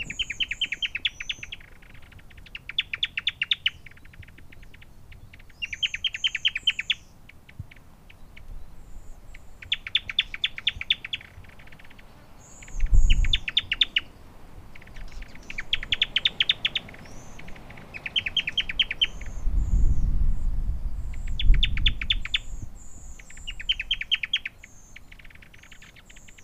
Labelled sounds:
Common Newtonia (Newtonia brunneicauda)
- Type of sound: song
- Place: La Table, Toliara, Madagascar
- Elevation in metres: 140
- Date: 2024-01-02 08:00